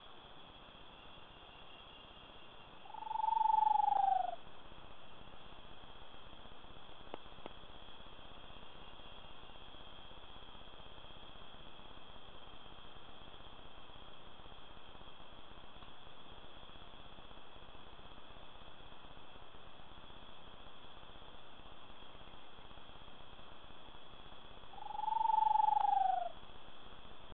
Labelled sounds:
Choco Screech Owl (Megascops centralis)
- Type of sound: song
- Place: SamboTambo / El Oro, Ecuador
- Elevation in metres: 1150
- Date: 2010-11-12